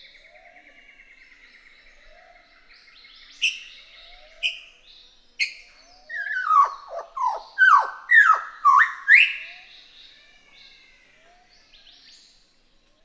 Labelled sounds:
Albert's Lyrebird (Menura alberti)
- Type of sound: song